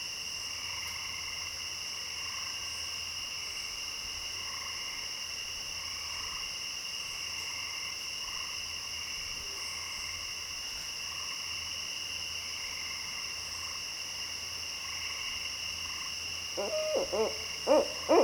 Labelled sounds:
Barred Owl (Strix varia)
- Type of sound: call